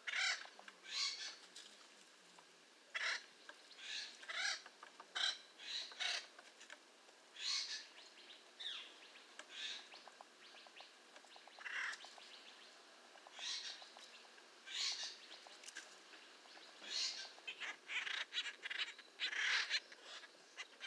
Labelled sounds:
Acorn Woodpecker (Melanerpes formicivorus)
- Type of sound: call